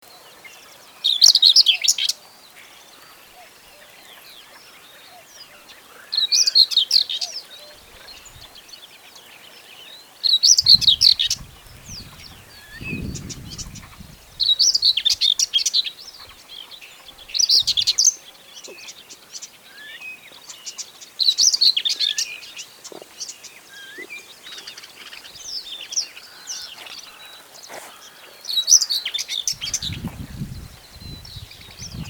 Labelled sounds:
Common Whitethroat (Curruca communis)
- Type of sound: song
- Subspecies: volgensis
- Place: Dombarovsky District, Orenburgskaya oblast, Russian Federation
- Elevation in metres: 280
- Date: 2014-05-18 07:30